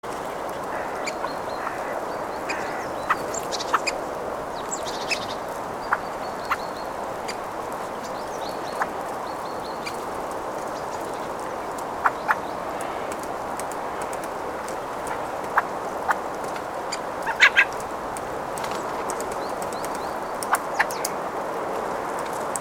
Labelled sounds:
Lesser Spotted Woodpecker (Dryobates minor)
- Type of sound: call
- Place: Cheboksary, gorod Cheboksary, Chuvashia Republic, Russian Federation
- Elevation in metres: 150
- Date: 2015-01-05 13:00